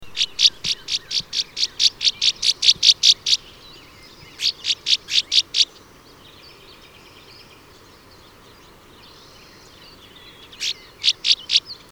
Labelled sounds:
Northern Rough-winged Swallow (Stelgidopteryx serripennis)
- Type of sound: call
- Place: Penn Valley, Nevada County, California, United States
- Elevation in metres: 170
- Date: 2014-04-24 07:13